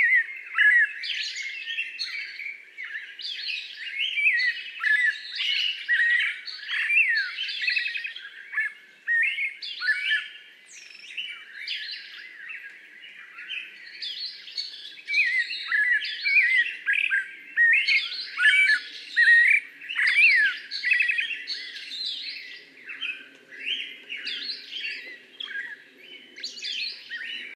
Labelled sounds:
Rufous-backed Thrush (Turdus rufopalliatus)